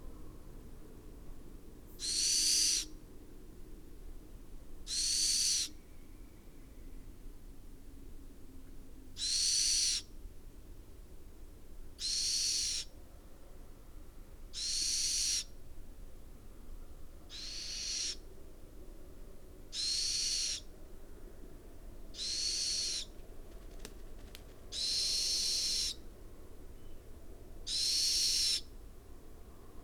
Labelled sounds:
Little Owl (Athene noctua)
- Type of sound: call